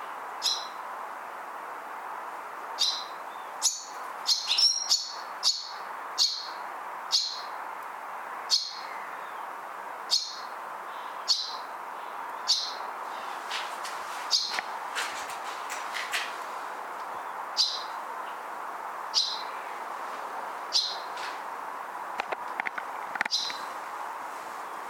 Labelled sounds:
Barn Swallow (Hirundo rustica)